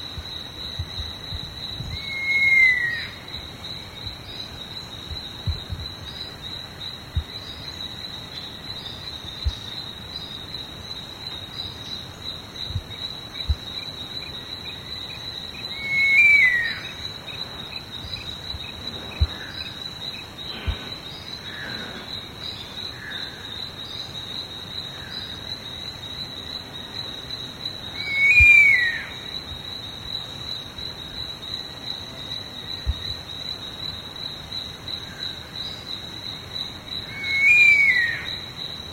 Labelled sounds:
Scaled Fruiteater (Ampelioides tschudii)
- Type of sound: Song